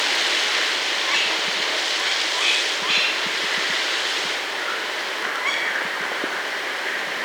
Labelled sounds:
Tawny Owl (Strix aluco)
- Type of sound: begging call
- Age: juvenile
- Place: Tiercé, Maine-et-Loire, Pays de la Loire, France
- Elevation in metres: 20
- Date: 2019-05-25 02:00